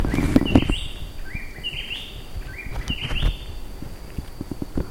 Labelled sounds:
Grey-breasted Wood Wren (Henicorhina leucophrys)
- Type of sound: song
- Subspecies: bangsi
- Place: Cincinati, above El Campano, Santa Marta Mountains, Colombia
- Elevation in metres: 1400
- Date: 2017-01-09 07:30
- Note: One individual heard on forest edge. Recording distance was probably 15 meters. Different individual from XC380272